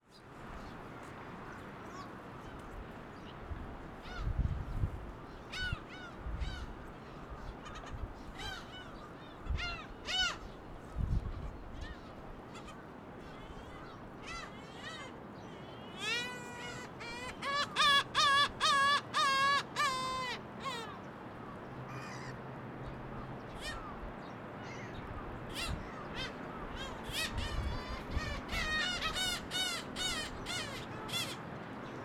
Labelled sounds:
Black-tailed Gull (Larus crassirostris)
- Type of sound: call
- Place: Ueno-Kōen (Ueno Park) (near Taito City), Tokyo, Japan
- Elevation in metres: 10
- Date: 2013-03-01 11:06
- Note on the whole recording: The loud crying call mainly between 1,000-7,000Hz